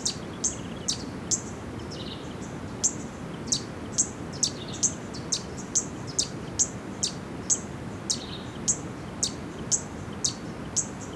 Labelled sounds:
White-vented Violetear (Colibri serrirostris)
- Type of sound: song